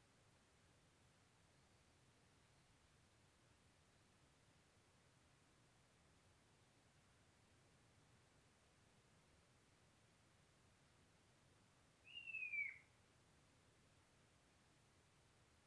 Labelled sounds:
Ocellated Tapaculo (Acropternis orthonyx)
- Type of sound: song